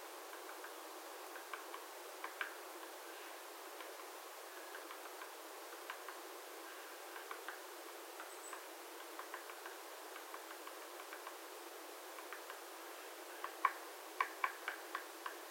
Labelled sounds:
Great Spotted Woodpecker (Dendrocopos major)
- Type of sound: drumming